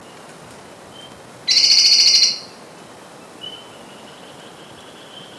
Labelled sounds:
Merida Tapaculo (Scytalopus meridanus)
- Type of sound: call
- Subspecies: fuscicauda
- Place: Dinira National Park, Lara, Venezuela
- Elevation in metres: 2400
- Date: 2000-07-23 09:00
- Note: ID certainty 100%. (Archiv. tape 111 side B track 28 seq. A)